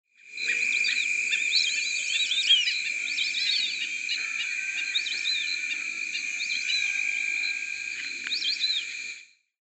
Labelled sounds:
White-faced Whistling Duck (Dendrocygna viduata)
- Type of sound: flight call
- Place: Caucaia, State of Ceará, Brazil
- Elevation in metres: 10
- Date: 2017-09-22 20:00